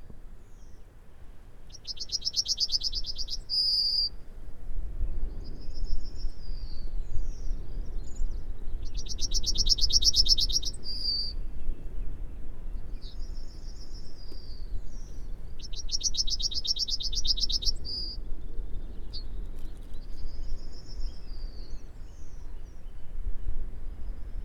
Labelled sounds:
Yellowhammer (Emberiza citrinella)
- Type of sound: song